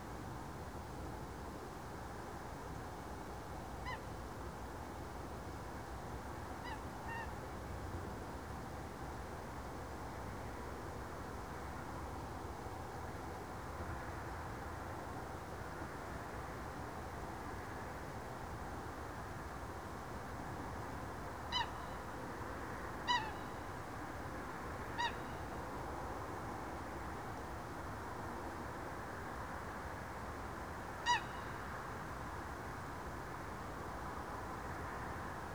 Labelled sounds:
Eurasian Coot (Fulica atra)
- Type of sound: call, flight call, nocturnal flight call
- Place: Arrondissement de la Rochelle (near Saint-Xandre), Charente-Maritime, Nouvelle-Aquitaine, France
- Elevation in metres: 20
- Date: 2023-11-20 23:35